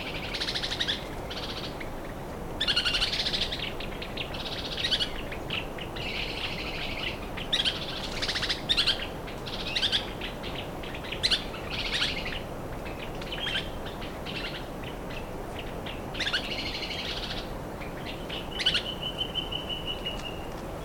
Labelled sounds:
Western Fire-eye (Pyriglena maura)